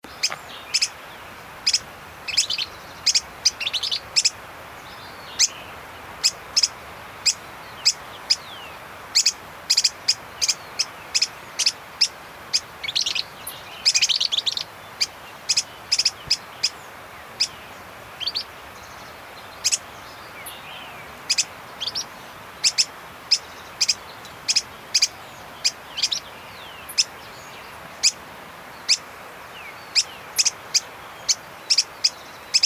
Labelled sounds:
Necklaced Spinetail (Synallaxis stictothorax)
- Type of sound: song
- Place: Ayampe south end, Santa Elena Province, Ecuador
- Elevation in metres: 60
- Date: 2017-12-06 07:30
- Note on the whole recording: Dry coastal scrub, about 15ft away